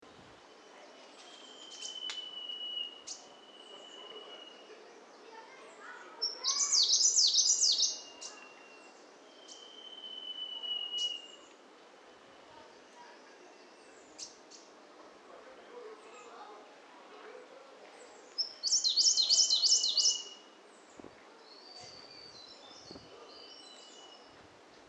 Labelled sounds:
Davison's Leaf Warbler (Phylloscopus intensior)
- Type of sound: song
- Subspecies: muleyitensis
- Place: Ang Ka Summit Trail, Doi Inthanon National Park, Thailand
- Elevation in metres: 2600
- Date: 2017-04-01 09:08
- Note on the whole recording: bird feeding in moss-covered tree at summit